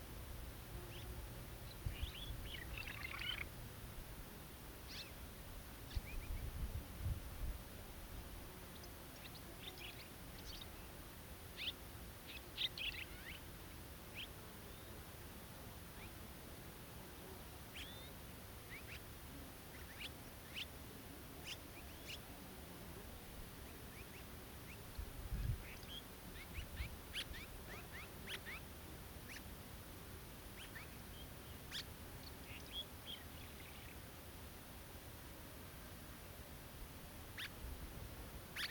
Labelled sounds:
Red-rumped Swallow (Cecropis daurica)
- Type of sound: call
- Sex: female, male
- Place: Vale de Afonsinho, Figueira de Castelo Rodrigo, Guarda, Portugal
- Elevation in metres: 420
- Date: 2015-06-07 11:00
- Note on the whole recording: some frogs in the pool too